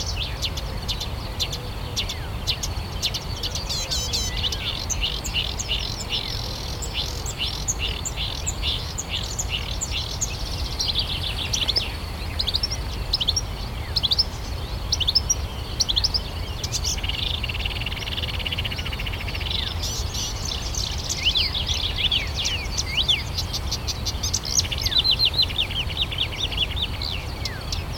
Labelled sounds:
Marsh Warbler (Acrocephalus palustris)
- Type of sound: song